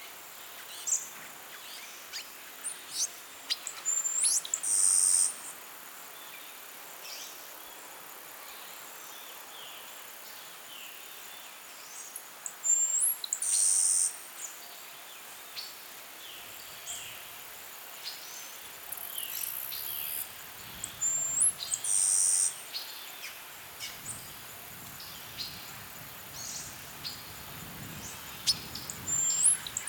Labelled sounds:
Yellow-browed Sparrow (Ammodramus aurifrons)
- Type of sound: song